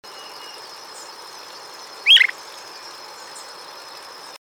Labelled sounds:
Small-headed Elaenia (Elaenia sordida)
- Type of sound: call
- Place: Casca d'Anta, Parque Nacional da Serra da Canastra, Minas Gerais, Brazil
- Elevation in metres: 850
- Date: 2001-11-01 06:32
- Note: gallery woodland